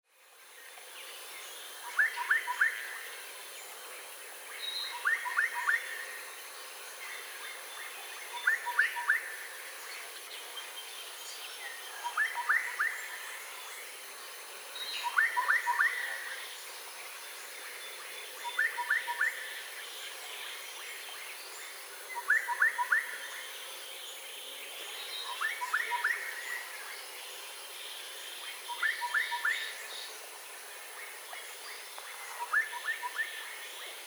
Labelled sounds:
Doherty's Bushshrike (Telophorus dohertyi)
- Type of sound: call, song
- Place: Ruhija, Bwindi Impenetrable Forest, Kisoro, Western Region, Uganda
- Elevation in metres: 2400
- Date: 2015-02-26 08:53